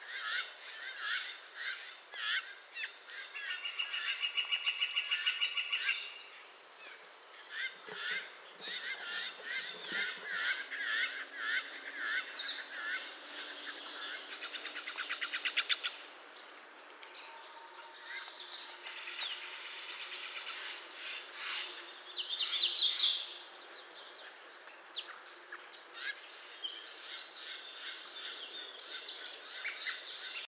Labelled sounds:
Steller's Jay (Cyanocitta stelleri)
- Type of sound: call